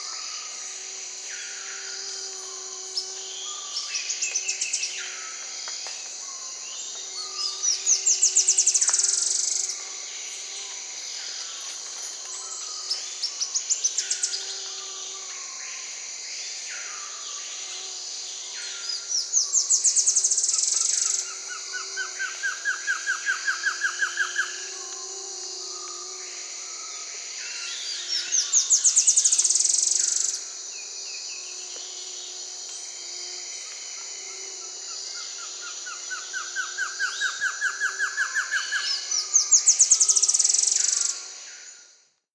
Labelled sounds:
Chestnut-shouldered Antwren (Euchrepomis humeralis)
- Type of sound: song